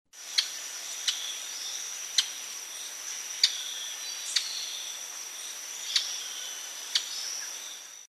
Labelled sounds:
Grey-headed Tanager (Eucometis penicillata)
- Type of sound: call
- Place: Inter. del Bosque, Nicaragua
- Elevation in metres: 500